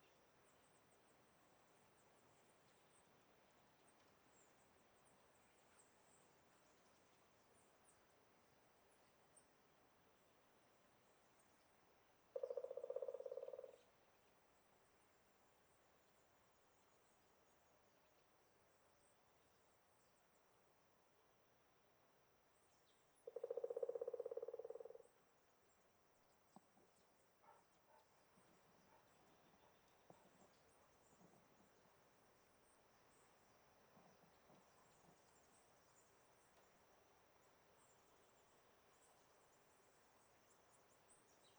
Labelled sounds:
Lineated Woodpecker (Dryocopus lineatus)
- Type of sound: drumming